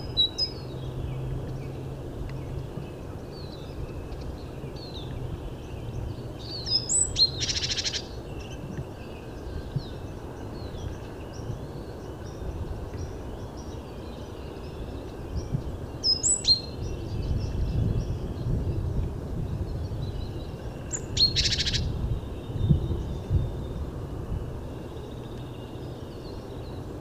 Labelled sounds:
Great Tit (Parus major)
- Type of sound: call